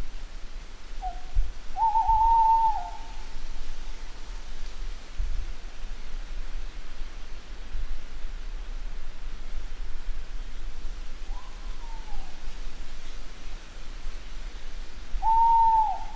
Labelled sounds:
Tawny Owl (Strix aluco)
- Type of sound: song